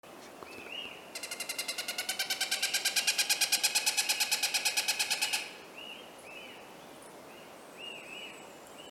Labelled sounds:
Chilean Hawk (Accipiter chilensis)
- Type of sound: alarm call
- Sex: female
- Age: adult
- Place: Contulmo (near Los Notros), Arauco, Bío Bío, Chile
- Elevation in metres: 220
- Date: 2014-11-05 10:00
- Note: Adult female alarm call near active nest